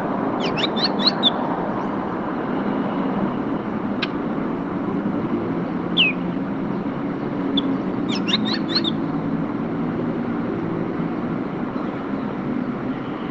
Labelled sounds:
Carib Grackle (Quiscalus lugubris)